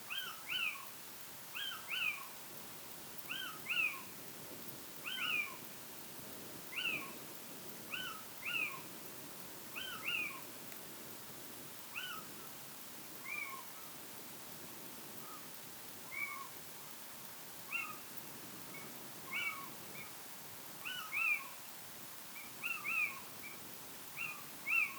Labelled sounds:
Little Owl (Athene noctua)